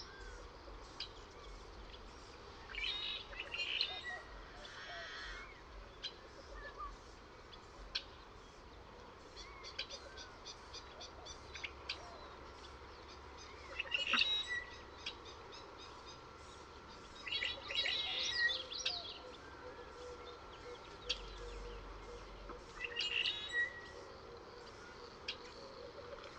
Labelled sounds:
Least Bittern (Ixobrychus exilis)
- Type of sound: song
- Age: adult
- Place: Veterans Oasis Park (near Chandler), Maricopa County, Arizona, United States
- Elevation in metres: 380
- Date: 2022-04-29 18:15
- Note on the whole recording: Killdeer 00:01 Common Yellowthroat 00:03 Gambel's Quail 1:54 Red-winged Blackbird 00:53 Yellow-headed Blackbird 1:45 Least Bittern 3:16 Black-chinned Hummingbird 1:07 flight sounds American Coot 00:14 White-winged Dove 00:13 Verdin 2:13